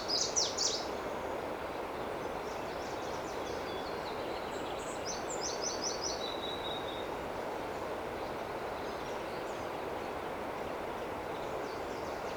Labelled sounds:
Green Warbler (Phylloscopus nitidus)